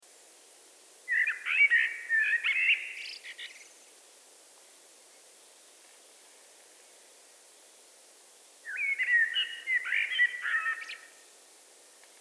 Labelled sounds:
Common Blackbird (Turdus merula)
- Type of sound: song
- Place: Rotlia Stange, County of Hedmark, Norway
- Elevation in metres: 150
- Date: 2017-05-04 15:10
- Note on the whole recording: wing sound from northern raven at the end